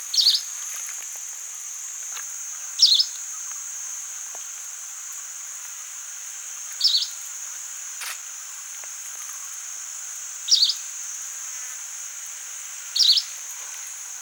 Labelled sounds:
Two-barred Warbler (Phylloscopus plumbeitarsus)
- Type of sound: call
- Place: Khao Yai, Nakhon Ratchasima, Thailand
- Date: 2020-01-09 14:20
- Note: Same individual as my recording 7 minutes apart